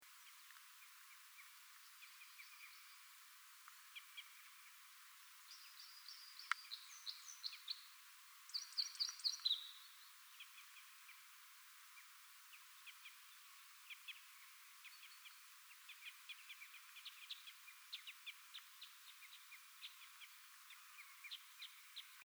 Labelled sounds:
Red Crossbill (Loxia curvirostra)
- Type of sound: call, flight call, song
- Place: Naturpark Stromberg-Heuchelberg, Baden-Württemberg, Germany
- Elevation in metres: 440
- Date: 2014-02-24 12:30
- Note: Type D